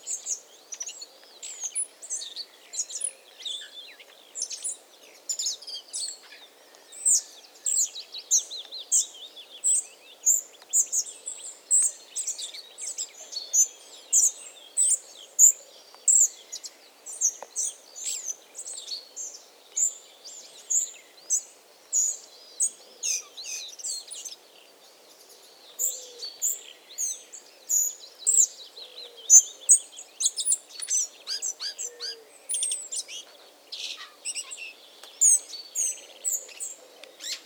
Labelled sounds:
Spotted Flycatcher (Muscicapa striata)
- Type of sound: song